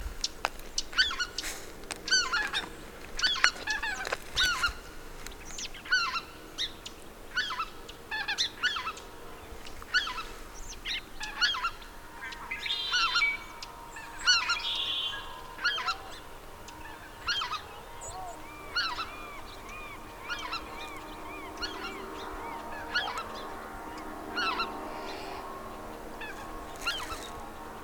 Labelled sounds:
Greater White-fronted Goose (Anser albifrons)
- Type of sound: call
- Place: Rocky Point Bird Observatory, Vancouver Island, BC, Canada
- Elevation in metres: 5
- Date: 2012-10-01 07:30
- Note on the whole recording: 2 birds in flight